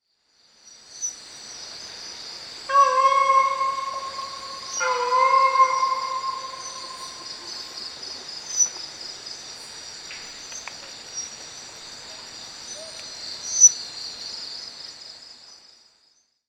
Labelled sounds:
Green Peafowl (Pavo muticus)
- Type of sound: song
- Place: Huai Kha Khaeng Wildlife Sanctuary, Amphoe Mae Poen, Chang Wat Nakhon Sawan, Thailand
- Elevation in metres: 220
- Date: 2014-12-07 22:30